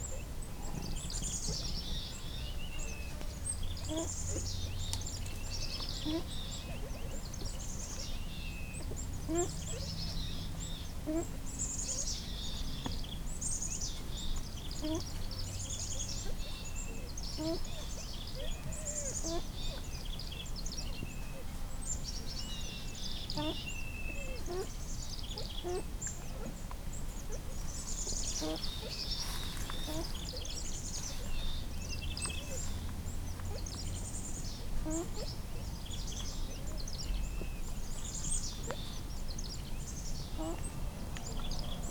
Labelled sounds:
Dusky Grouse (Dendragapus obscurus)
- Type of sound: call
- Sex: female
- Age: juvenile
- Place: Rocky Mountain National Park, Larimer County, Colorado, United States
- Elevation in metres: 3300
- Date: 2018-08-07 07:15